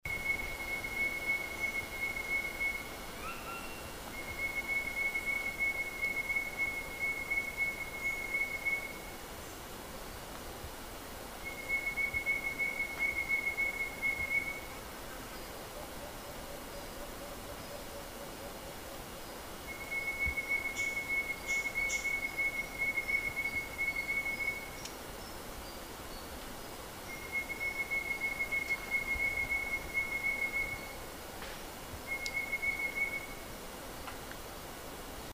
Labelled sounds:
Black-capped Robin (Heteromyias armiti)
- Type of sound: song
- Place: near 'Ambua Lodge', Southern Highlands, Papua New Guinea
- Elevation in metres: 2550
- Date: 2009-08-04 10:30